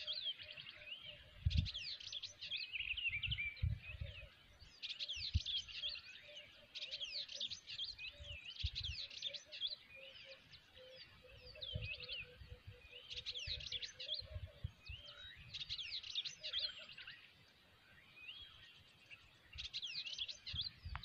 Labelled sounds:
Village Indigobird (Vidua chalybeata)
- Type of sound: song